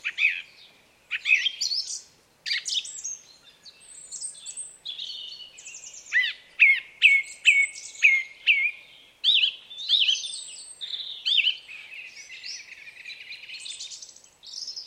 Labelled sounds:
Song Thrush (Turdus philomelos)
- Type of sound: song
- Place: Kålsö NR, Mörkö, Stockholms län, Sweden
- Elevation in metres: 0
- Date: 2017-04-23 08:00